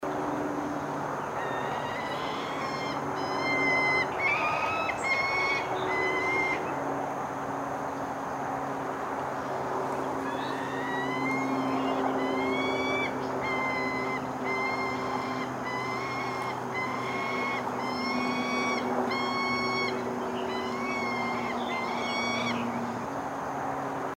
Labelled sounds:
Peregrine Falcon (Falco peregrinus)
- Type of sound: begging call, call
- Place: Jamaica Bay Wildlife Refuge, New York City, United States
- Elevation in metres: 0
- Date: 2014-08-03 09:30
- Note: habitat: shrubs in salt marsh area behaviour: adult feeding young birds (1ad+3juv)